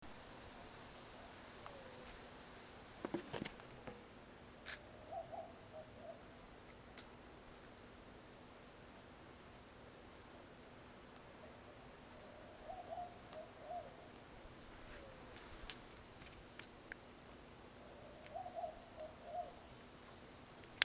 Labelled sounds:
White-winged Dove (Zenaida asiatica)
- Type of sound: song
- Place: Green Castle Estate House, Robins Bay, Saint Mary Parish, Jamaica
- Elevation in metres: 120
- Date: 2015-01-18 07:00